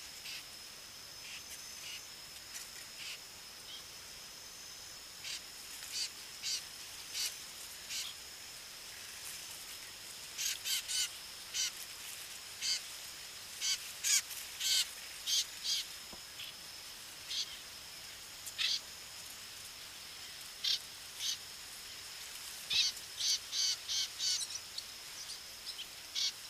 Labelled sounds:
Eurasian Reed Warbler (Acrocephalus scirpaceus)
- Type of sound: begging call